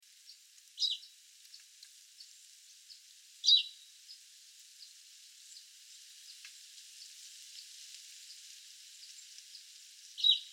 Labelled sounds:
Painted Whitestart (Myioborus pictus)
- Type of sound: dawn calling
- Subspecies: pictus
- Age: adult
- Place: Portal, Arizona, United States
- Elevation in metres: 1400
- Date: 2019-10-13 06:11
- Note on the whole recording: persistent dawn calling before sunrise for the third morning in a row; fall migrant (potentially wintering nearby); clearest calls after 2:32